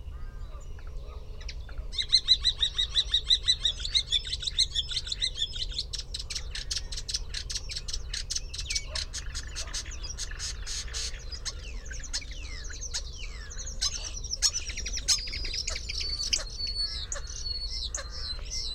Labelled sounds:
Common Starling (Sturnus vulgaris)
- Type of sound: song